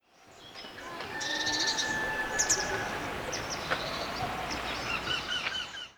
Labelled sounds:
Grey Wagtail (Motacilla cinerea)
- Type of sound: flight call
- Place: Ain Soltane, Ghardimaou, Gouvernorat de Jendouba, Tunisia
- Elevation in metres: 800
- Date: 2015-05-15 07:00